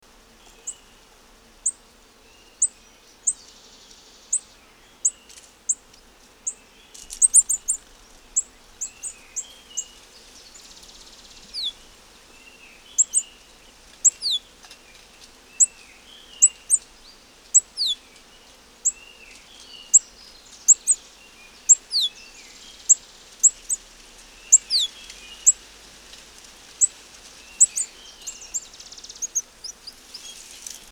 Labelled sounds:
African Citril (Crithagra citrinelloides)
- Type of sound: call
- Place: Harenna Forest, Ethiopia
- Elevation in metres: 2100
- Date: 2015-01-02 08:00
- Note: calls from a small flock of birds moving along a roadside with lots of seeding plants, along a road through primary forest